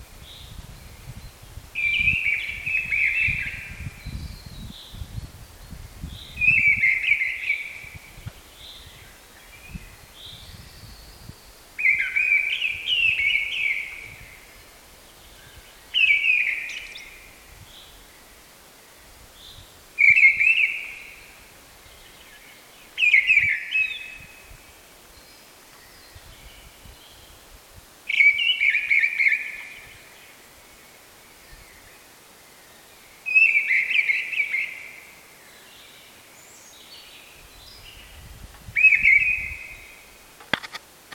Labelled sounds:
Mistle Thrush (Turdus viscivorus)
- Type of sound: song